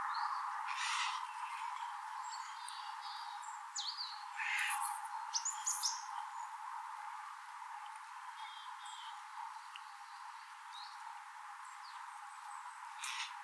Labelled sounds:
Coal Tit (Periparus ater)